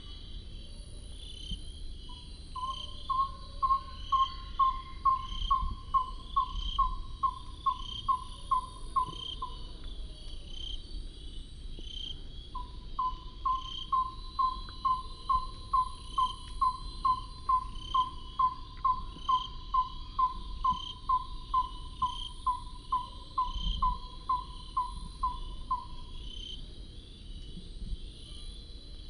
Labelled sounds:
Karthala Scops Owl (Otus pauliani)
- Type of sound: song
- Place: Oichili, Ngazidja, Comoros
- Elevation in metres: 1900
- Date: 2017-10-10 20:00